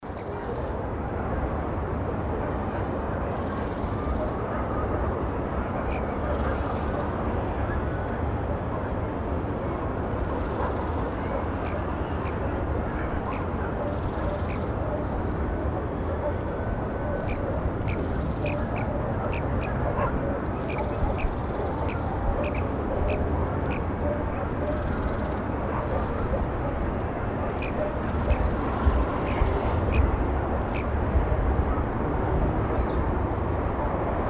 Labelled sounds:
Berylline Hummingbird (Saucerottia beryllina)
- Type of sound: call
- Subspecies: viola
- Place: Zapopan, Zapopan, Jalisco, Mexico
- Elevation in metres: 1800
- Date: 2015-09-26 18:00
- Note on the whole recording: background noise. Foraging bird